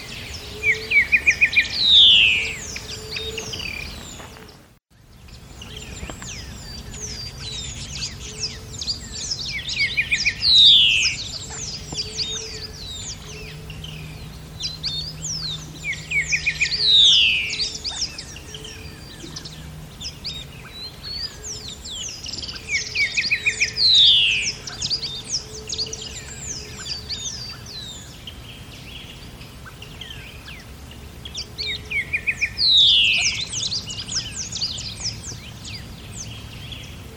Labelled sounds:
Blue-grey Saltator (Saltator coerulescens)
- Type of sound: song